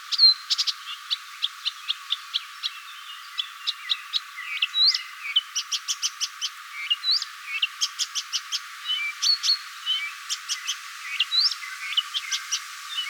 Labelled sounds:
Blyth's Reed Warbler (Acrocephalus dumetorum)
- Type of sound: song